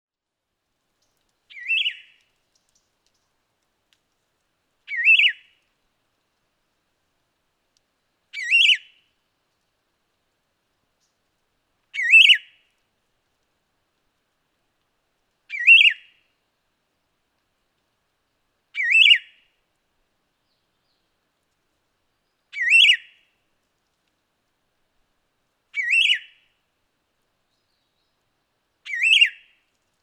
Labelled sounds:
Variegated Laughingthrush (Trochalopteron variegatum)
- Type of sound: song
- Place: Sau Kharak, Uttarakhand, India
- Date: 2019-04-21 14:32